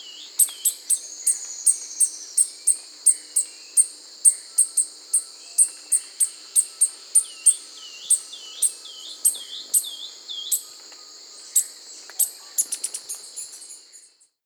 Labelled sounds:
Green-and-gold Tanager (Tangara schrankii)
- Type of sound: call
- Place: Reserva Natural Palmarí, Rio Javarí, AM, Brazil
- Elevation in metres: 80
- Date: 2019-01-19 10:00